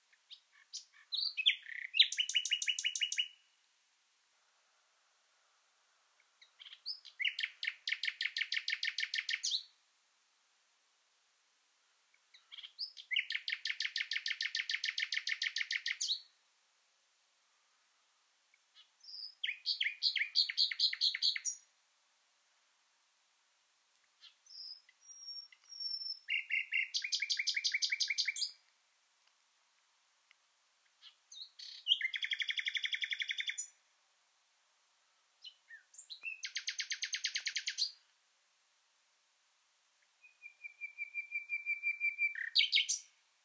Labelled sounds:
Common Nightingale (Luscinia megarhynchos)
- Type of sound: song